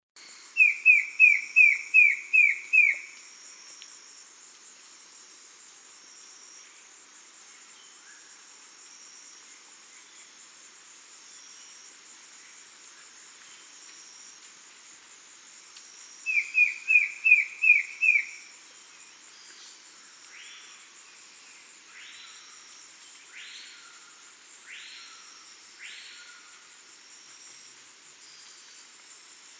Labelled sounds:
Black-headed Antbird (Percnostola rufifrons)
- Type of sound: song
- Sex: male
- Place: Serra do Navio, AP, Brazil
- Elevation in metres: 170
- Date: 2000-11-30 09:24
- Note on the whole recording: beside small stream in humid forest - c.15 mins after playback - male, moving about in understorey